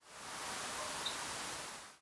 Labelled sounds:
Ortolan Bunting (Emberiza hortulana)
- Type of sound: flight call, nocturnal flight call
- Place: Urbanização Mato Santo Espírito, Tavira, Faro, Portugal
- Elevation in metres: 30
- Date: 2021-09-17 05:00